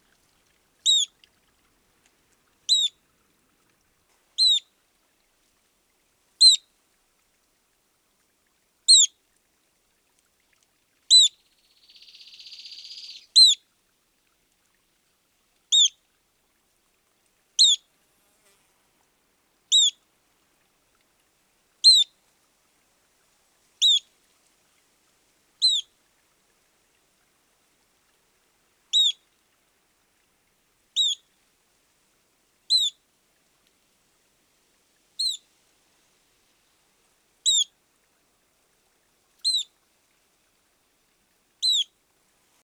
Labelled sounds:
Black-throated Thistletail (Asthenes harterti)
- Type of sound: call